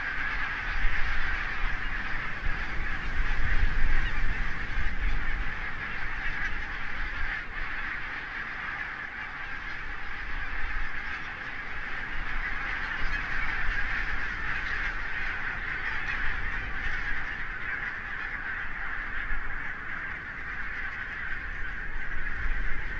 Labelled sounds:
Barnacle Goose (Branta leucopsis)